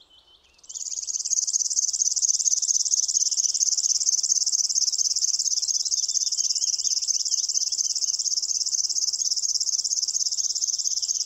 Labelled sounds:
River Warbler (Locustella fluviatilis)
- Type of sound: song